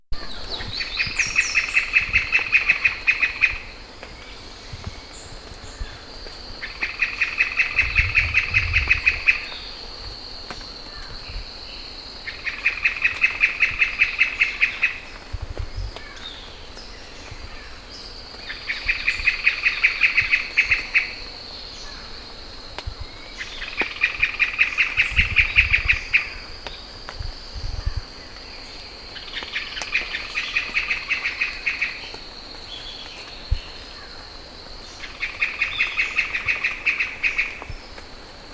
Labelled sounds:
White-collared Foliage-gleaner (Anabazenops fuscus)
- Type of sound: song
- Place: Paraty, Rio de Janeiro, Brazil
- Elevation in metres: 1100
- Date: 2016-12-19 07:00